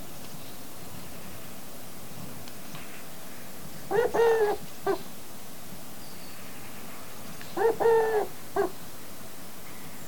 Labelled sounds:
Eurasian Collared Dove (Streptopelia decaocto)
- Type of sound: call